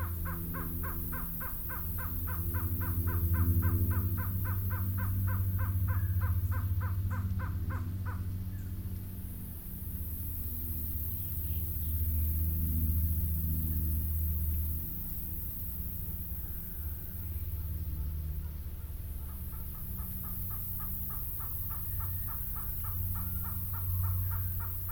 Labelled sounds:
Slaty-tailed Trogon (Trogon massena)
- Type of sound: song